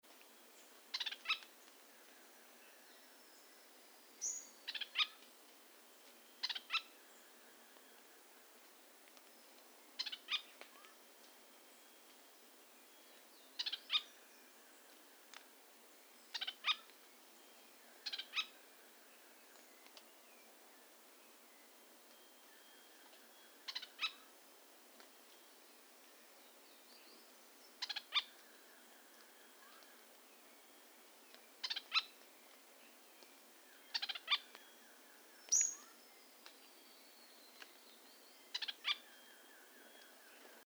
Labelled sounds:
Rufous-capped Spinetail (Synallaxis ruficapilla)
- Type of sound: song
- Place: Pico da Caledônia, Nova Friburgo, RJ, Brazil
- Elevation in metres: 1650
- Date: 2018-11-03 06:30